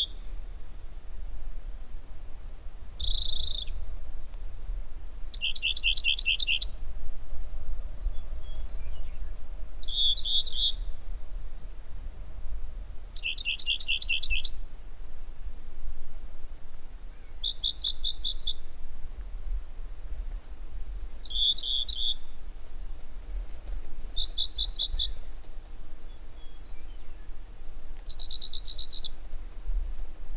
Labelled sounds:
Rock Wren (Salpinctes obsoletus)
- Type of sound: song